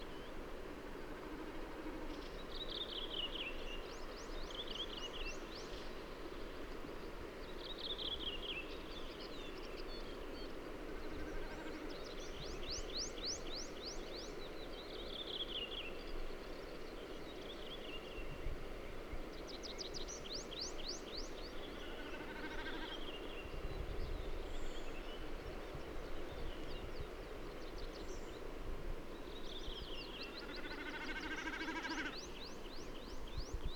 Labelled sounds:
Common Snipe (Gallinago gallinago)